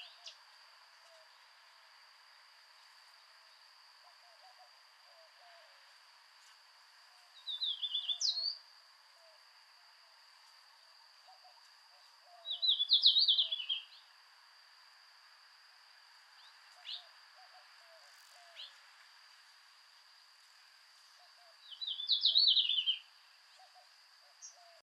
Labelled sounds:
Mangrove Warbler (Setophaga petechia)